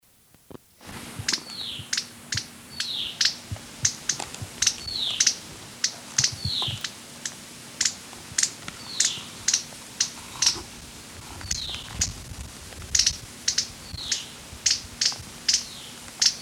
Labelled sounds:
Azara's Spinetail (Synallaxis azarae)
- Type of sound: call, calls
- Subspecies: media
- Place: Pichincha: Tandayapa ridge 3 km SSW Tandayapa, Ecuador
- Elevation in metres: 2300
- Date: 1995-11-18 13:50